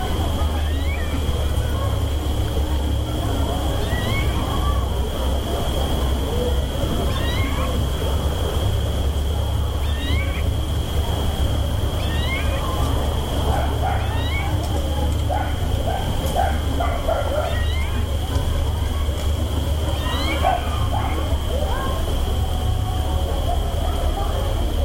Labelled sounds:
Rufous-bellied Thrush (Turdus rufiventris)
- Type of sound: call
- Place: Lençóis, Bahia, Brazil
- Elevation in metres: 600
- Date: 2012-05-15 17:37